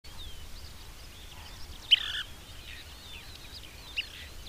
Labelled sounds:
Kentish Plover (Charadrius alexandrinus)
- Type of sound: flight call
- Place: brazo del este, sevilla, andalucía, Spain
- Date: 2016-05-20
- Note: El brazo del este es un complejo mosaico de campos de arroz, canales de irrigación de éstos y valdíos. Los canales de riego acaban llenándose de diferentes tipos de vegetación de humedal y congregan mucha vida. En concreto este audio está realizado en una extensión valdía